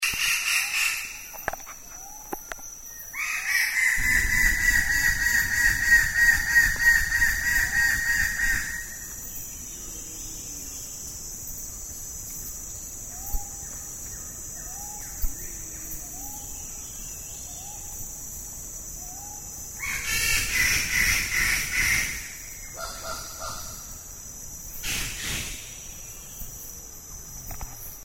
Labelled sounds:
Standardwing (Semioptera wallacii)
- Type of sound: song
- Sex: male
- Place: Foli, Halmahera, Indonesia
- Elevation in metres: 150
- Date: 2011-08-21 06:35
- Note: at a lekking site (but only 2-3 males present)